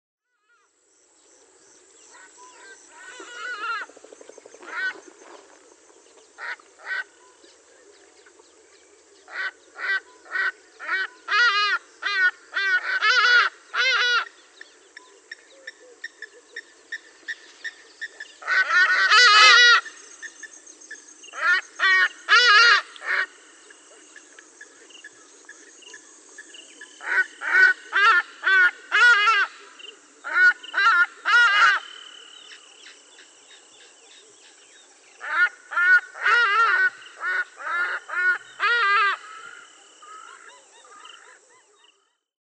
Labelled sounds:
Hadada Ibis (Bostrychia hagedash)
- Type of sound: call
- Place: Nylsvley Nature Reserve, Limpopo, South Africa
- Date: 2013-02-02 18:00